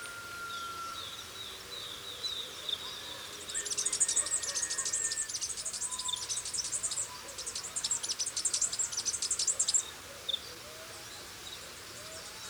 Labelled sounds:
Cinereous Conebill (Conirostrum cinereum)
- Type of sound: song